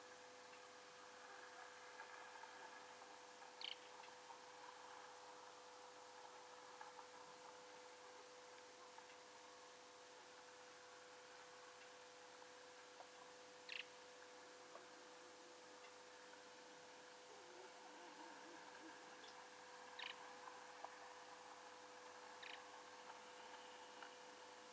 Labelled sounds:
Greater Sand Plover (Charadrius leschenaultii)
- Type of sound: nocturnal flight call
- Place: Stepnoy, Sozak, South Kazakhstan Province, Kazakhstan
- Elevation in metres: 260
- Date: 2022-05-07 00:39